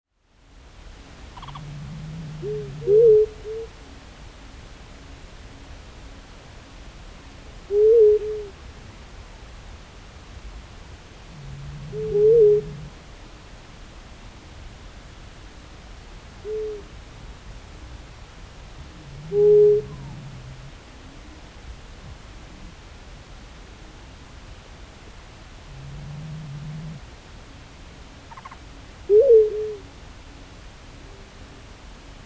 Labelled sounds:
Little Buttonquail (Turnix velox)
- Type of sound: call
- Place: Yathong Nature Reserve, Eastern Boundary, New South Wales, Australia
- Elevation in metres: 190
- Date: 2021-10-05 04:00
- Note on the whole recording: Variety of calls